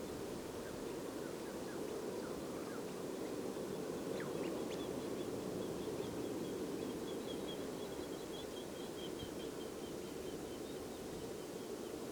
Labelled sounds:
Common Shelduck (Tadorna tadorna)
- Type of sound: nocturnal flight call
- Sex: male
- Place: Belz, Morbihan, Bretagne, France
- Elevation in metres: 10
- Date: 2020-04-16 02:00